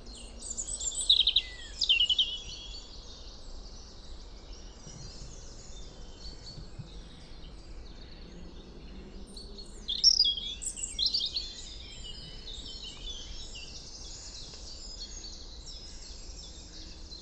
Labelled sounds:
European Robin (Erithacus rubecula)
- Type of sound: song